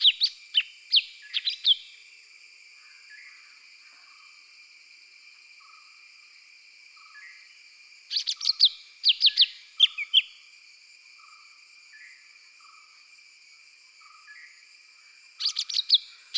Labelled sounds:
Golden-fronted Leafbird (Chloropsis aurifrons)
- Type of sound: song